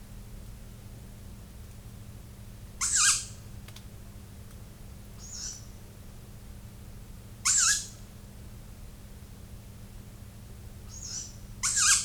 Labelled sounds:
Tawny Owl (Strix aluco)
- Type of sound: begging call